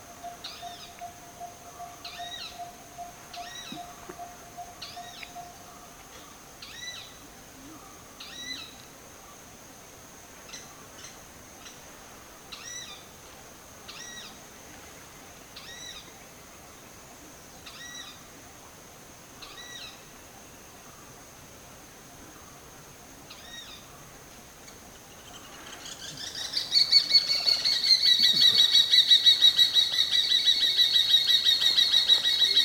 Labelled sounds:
Heart-spotted Woodpecker (Hemicircus canente)